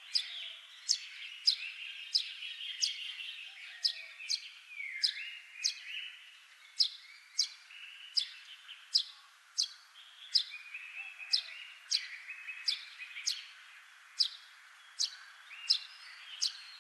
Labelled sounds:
Eurasian Tree Sparrow (Passer montanus)